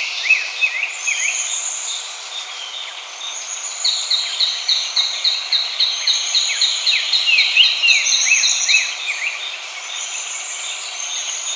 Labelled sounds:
Long-billed Bernieria (Bernieria madagascariensis)
- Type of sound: song